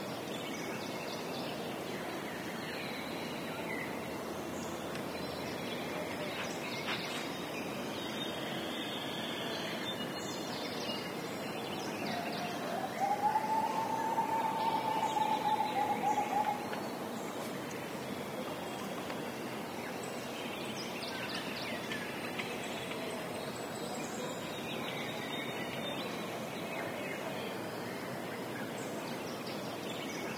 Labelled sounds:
Blue-throated Motmot (Aspatha gularis)
- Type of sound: song
- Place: Las Cumbres, Guatemala
- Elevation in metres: 1700
- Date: 2011-02-15 06:00
- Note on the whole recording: Pine-oak woodland. Residential. Bird not seen